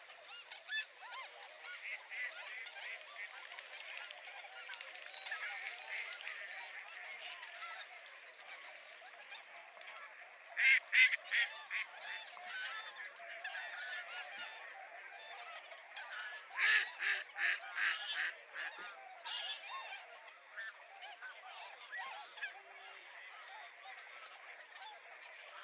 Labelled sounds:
Tundra Swan (Cygnus columbianus)
- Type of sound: call